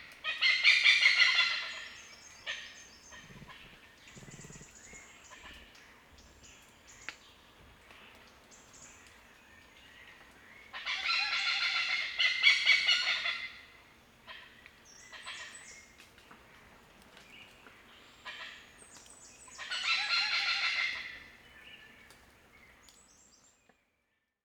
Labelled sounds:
Oriental Pied Hornbill (Anthracoceros albirostris)
- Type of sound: call